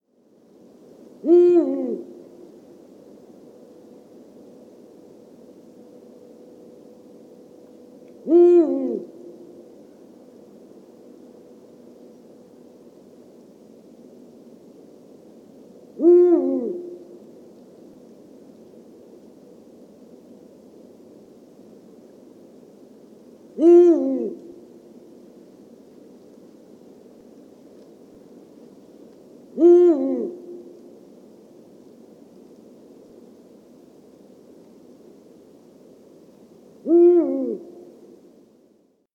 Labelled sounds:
Eurasian Eagle-Owl (Bubo bubo)
- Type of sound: song
- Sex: male
- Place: Umeå stad, Västerbottens län, Sweden
- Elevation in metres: 10
- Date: 2020-03-14 19:00